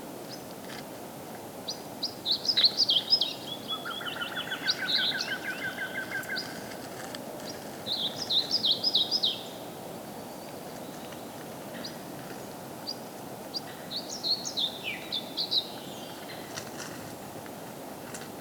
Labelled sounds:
European Pied Flycatcher (Ficedula hypoleuca)
- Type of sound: song